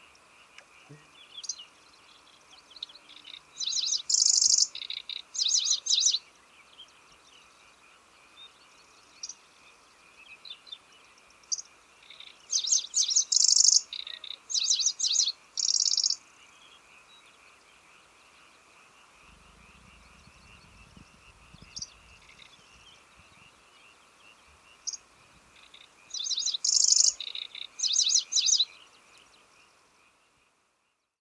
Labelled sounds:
Pallas's Grasshopper Warbler (Helopsaltes certhiola)
- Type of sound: song